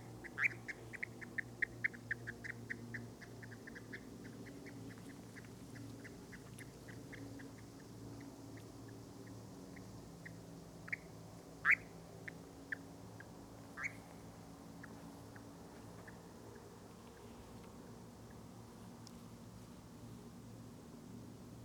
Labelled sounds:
European Nightjar (Caprimulgus europaeus)